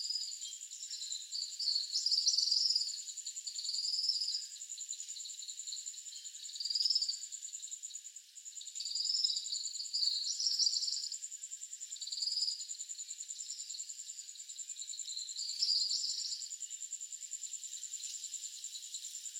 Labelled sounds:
Tropical Kingbird (Tyrannus melancholicus)
- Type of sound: vesper calling